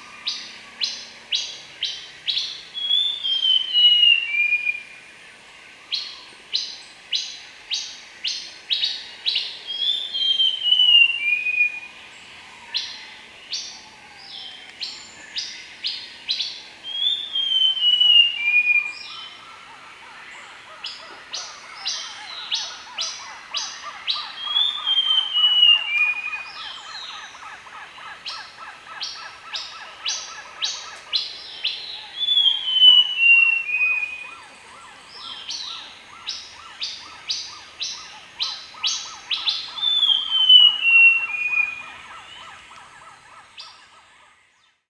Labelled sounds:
Moustached Babbler (Malacopteron magnirostre)
- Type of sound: song